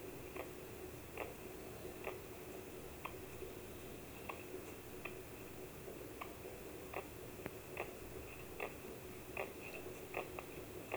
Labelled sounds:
Poecilimon inflatus